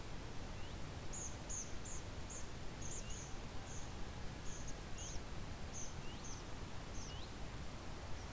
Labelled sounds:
Tree Pipit (Anthus trivialis)
- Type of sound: flight call
- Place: Gmina Dębica (near Dębica), Powiat dębicki, Podkarpackie, Poland
- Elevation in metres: 320
- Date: 2022-08-21 06:00